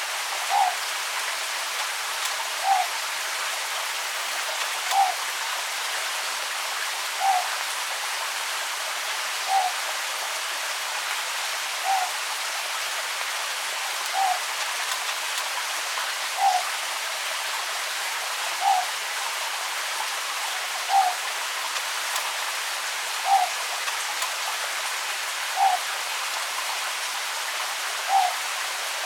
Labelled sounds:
Long-whiskered Owlet (Xenoglaux loweryi)
- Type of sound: song